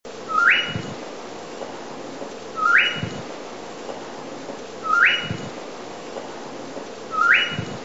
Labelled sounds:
Pale-browed Tinamou (Crypturellus transfasciatus)
- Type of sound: song
- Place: Cerro Blanco Reserva, Guayas, Ecuador
- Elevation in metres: 50
- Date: 1996-06-23
- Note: Single song repeated three times